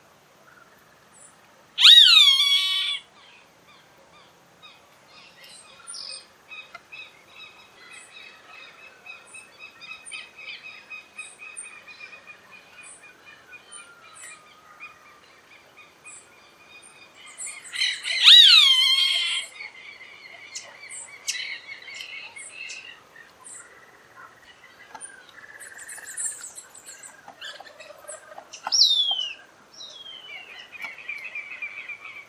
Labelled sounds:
Roadside Hawk (Rupornis magnirostris)
- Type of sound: flight call, song
- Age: adult
- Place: Reserva do Setor Sítio de Recreio Caraíbas-Goiânia, Goiás, Brazil
- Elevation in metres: 750
- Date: 2020-05-05 6:57